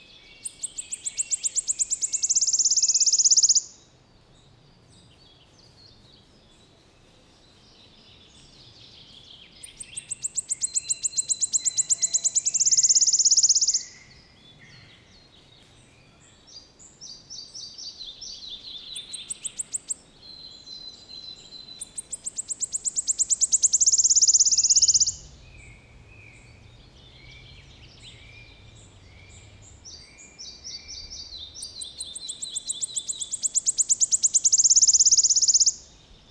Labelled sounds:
Wood Warbler (Phylloscopus sibilatrix)
- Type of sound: song
- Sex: male
- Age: adult
- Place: Värnamo Municipality, Jonkoping County, Sweden
- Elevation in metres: 170
- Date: 2023-05-28 07:30
- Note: Beech forest